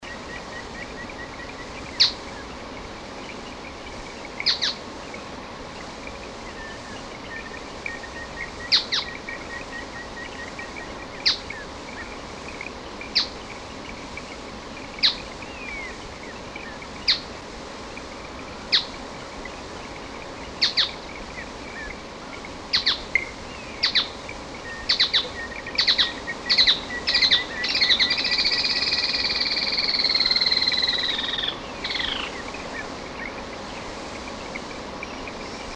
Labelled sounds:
Ash-colored Tapaculo (Myornis senilis)
- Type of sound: song
- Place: Pichincha: 2 km S San Juan, Volcán Atacazo, Ecuador
- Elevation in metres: 3500
- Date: 1983-10-19